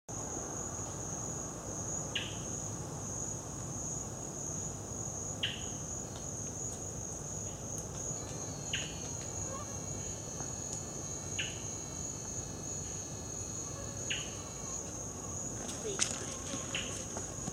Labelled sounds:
Cryptic Honeyeater (Microptilotis imitatrix)
- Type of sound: call
- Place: Mangrove Boardwalk, Cairns Qld, Australia
- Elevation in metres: 0
- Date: 2014-02-22 12:30
- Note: Heard near the creek, deep in the mangroves. Loudened the recording by 300%